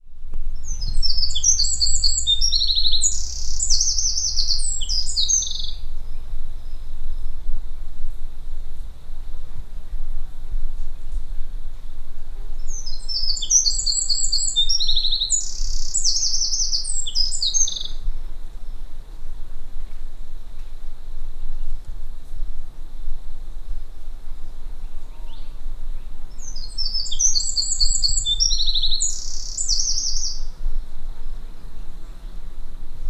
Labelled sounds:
Eurasian Wren (Troglodytes troglodytes)
- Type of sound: song
- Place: Coudols, France
- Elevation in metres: 500
- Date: 2012-08-10
- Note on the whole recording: after a soft playback ; recorded in Coudols, near little village of 'Vabrette' (Aveyron)